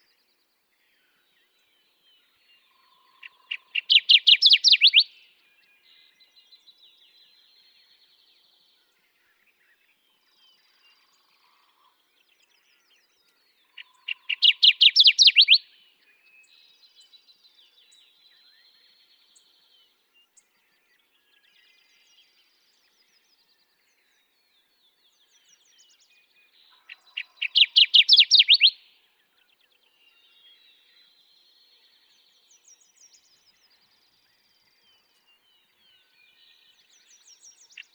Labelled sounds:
Kirtland's Warbler (Setophaga kirtlandii)
- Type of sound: song